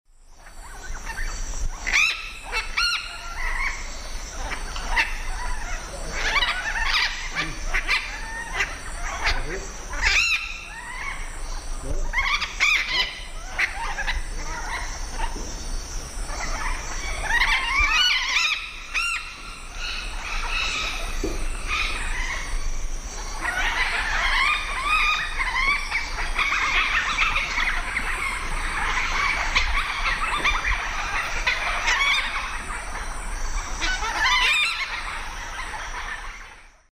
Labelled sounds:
Red-bellied Macaw (Orthopsittaca manilatus)
- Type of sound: calls
- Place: Sucumbíos: 'Sacha Lodge', n bank Río Napo, Ecuador
- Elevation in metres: 220
- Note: Moore et al. 2013: Bird Sounds of Ecuador DVD Several birds at roosting site